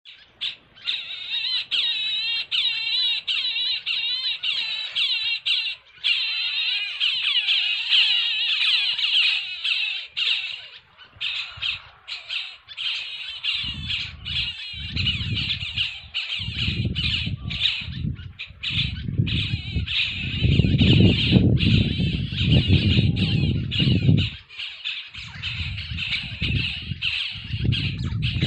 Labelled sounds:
Northern Pied Babbler (Turdoides hypoleuca)
- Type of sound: alarm call, call
- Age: adult
- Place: Mandegee farm, oloitoktok, Kenya
- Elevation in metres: 1500
- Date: 2020-10-03 18:23
- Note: birds calling on a fence with finger euphorbia